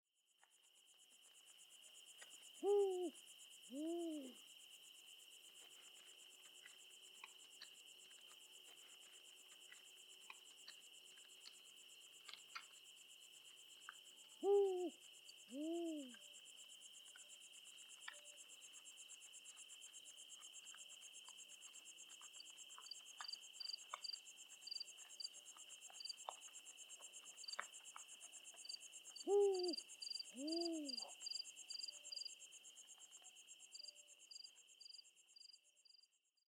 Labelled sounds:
Spotted Eagle-Owl (Bubo africanus)
- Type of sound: call
- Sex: male
- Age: adult
- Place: Pomfret (near Tosca), Bophirima, North West, South Africa
- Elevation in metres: 1100
- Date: 2022-04-11 19:00
- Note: Calling from bushes along road in the dark